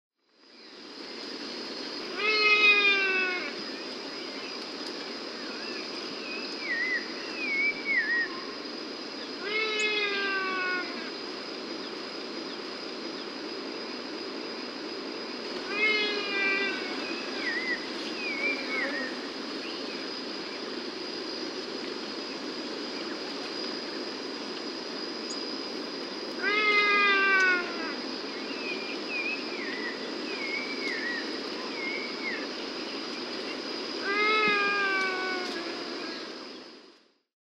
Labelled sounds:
Trumpeter Hornbill (Bycanistes bucinator)
- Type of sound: call
- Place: Chiengi-Kaputa road, Luapula province, Zambia
- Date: 2016-09-20 09:00